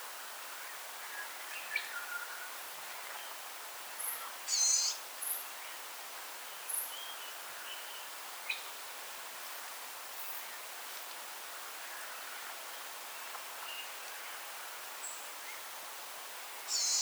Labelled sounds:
Collared Sunbird (Hedydipna collaris)
- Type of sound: call